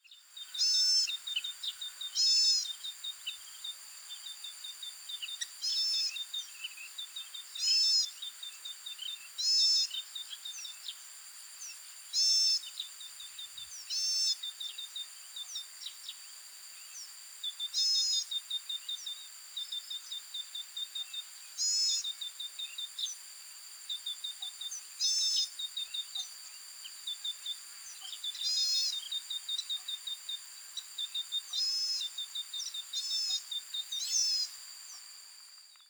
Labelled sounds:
Golden-headed Cisticola (Cisticola exilis)
- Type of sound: call
- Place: Ban Na Khouay, Vientiane Prefecture, Laos
- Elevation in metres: 170
- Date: 2021-05-23 07:00